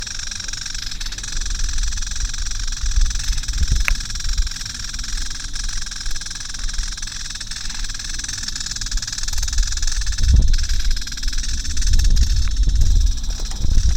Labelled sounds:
Wrentit (Chamaea fasciata)
- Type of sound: call
- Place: San Dimas Canyon, San Gabriel Mountains, Los Angeles County, California, United States
- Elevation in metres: 440
- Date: 2018-11-24 16:51